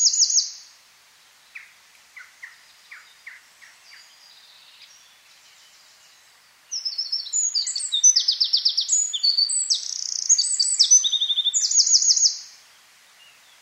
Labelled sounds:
Eurasian Wren (Troglodytes troglodytes)
- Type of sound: song